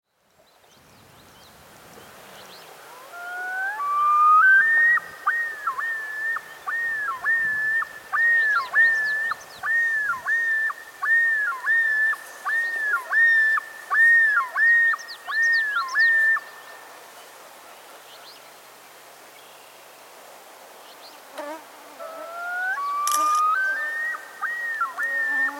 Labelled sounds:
Common Loon (Gavia immer)
- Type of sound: song
- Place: Big Bay State Park, Ashland, Wisconsin, United States
- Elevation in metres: 190
- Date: 2013-06-22 06:26
- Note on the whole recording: The presumed male of a pair (the other bird of the pair had 2 young birds on its back) calling from about 50m away in the middle of a lagoon along Lake Superior. A distant loon can be heard responding in the background. Unfortunate camera shutter noise during part of the recording. Recorded with internal microphones of Olympus LS-10S